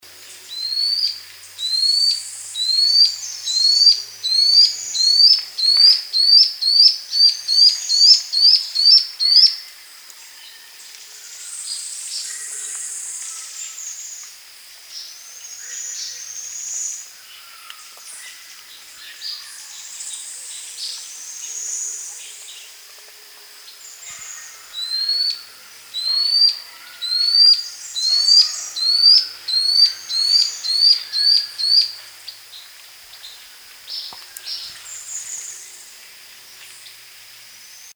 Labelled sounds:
Lanceolated Monklet (Micromonacha lanceolata)
- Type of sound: song
- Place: Milpe, Pichincha, Ecuador
- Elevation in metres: 1150
- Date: 2003-06-27 08:00